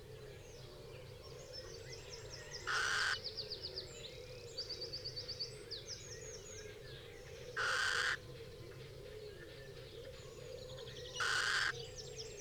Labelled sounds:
Little Owl (Athene noctua)
- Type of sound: call